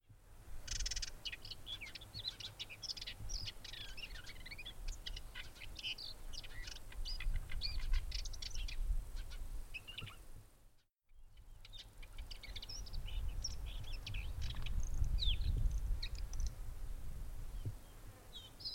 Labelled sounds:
Menetries's Warbler (Curruca mystacea)
- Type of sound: call, song
- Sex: male
- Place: Wadi near Masafi, Ras al Khaimah, United Arab Emirates
- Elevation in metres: 550
- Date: 2020-03-17 13:30
- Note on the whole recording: Same individual as XC544168 ; snatch of call given at start here before song. Two cuts of same individual taken in quick succession